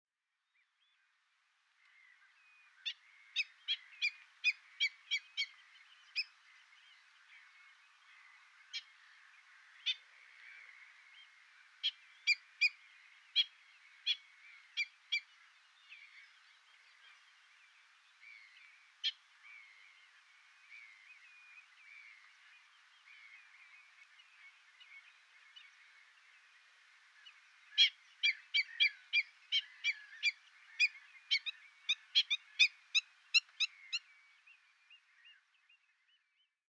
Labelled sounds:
Black-winged Stilt (Himantopus himantopus)
- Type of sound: alarm call, call
- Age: adult
- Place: Zierikzee, Schouwen-Duiveland, Zeeland, Netherlands
- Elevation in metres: 0
- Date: 2021-07-08 17:20